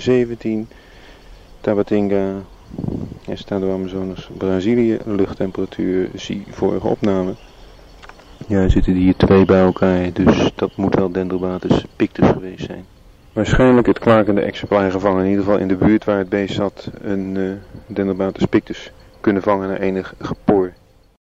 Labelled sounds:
Ameerega picta